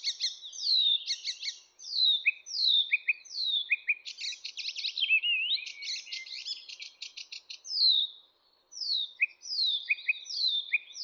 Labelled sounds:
Icterine Warbler (Hippolais icterina)
- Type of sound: song